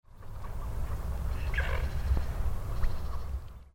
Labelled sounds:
Tufted Duck (Aythya fuligula)
- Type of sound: call
- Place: Kalvebod Fallen, Capital Region of Denmark, Denmark
- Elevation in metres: 0
- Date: 2014-11-07 09:30
- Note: habitat: small pond near seashore